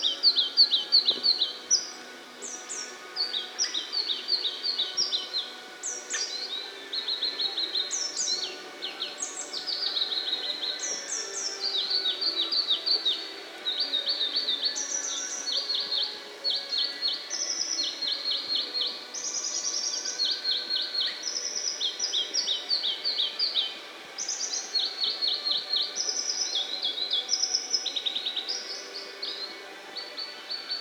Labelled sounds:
White-backed Woodpecker (Dendrocopos leucotos)